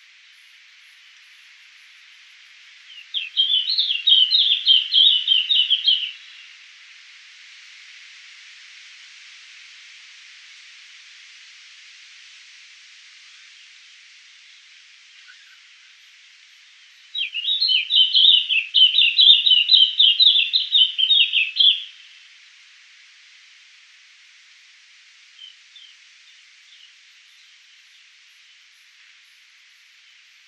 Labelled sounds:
Taita White-eye (Zosterops silvanus)
- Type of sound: song